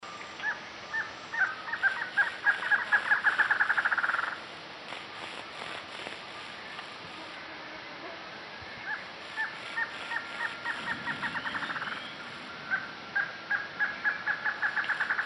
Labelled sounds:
Natterer's Slaty Antshrike (Thamnophilus stictocephalus)
- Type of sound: song, song pair
- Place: Rio Tapajós, Floresta Nacional do Jatuarana, Apuí, Amazonas, Brazil
- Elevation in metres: 139
- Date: 2008-03-09 17:10